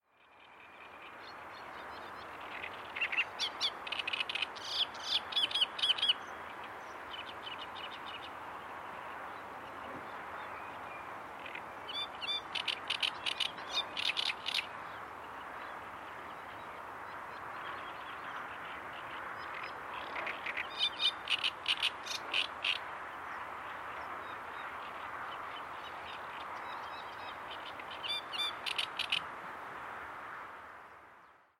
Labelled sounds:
Great Reed Warbler (Acrocephalus arundinaceus)
- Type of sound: song
- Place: Peyrolles-en-Provence, Bouches-du-Rhône, Provence-Alpes-Côte d'Azur, France
- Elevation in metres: 200
- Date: 2015-04-30 07:30